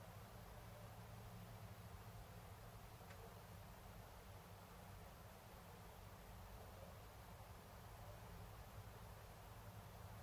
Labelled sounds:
Tawny Owl (Strix aluco)
- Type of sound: song